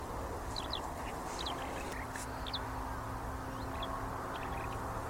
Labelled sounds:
Eurasian Skylark (Alauda arvensis)
- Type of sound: flight call
- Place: Veiga da Areosa (near Viana do Castelo), Viana do Castelo, Portugal
- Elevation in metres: 10
- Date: 2023-02-20 10:38